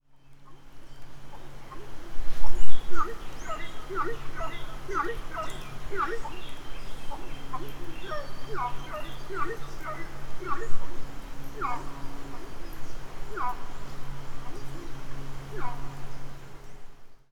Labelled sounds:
Horned Screamer (Anhima cornuta)
- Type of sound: song
- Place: Finca La Envidia, Vereda Puna Puna, Tame, Arauca, Colombia
- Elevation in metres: 305
- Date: 2015-04-01 08:25
- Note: ID accurancy: 100%. Habitat: Second growth forest border near to Rio Puna Puna. Distance to mic: 100 m. Tascam DR-100MKII, Sennheiser ME66. Reference: 150401_2263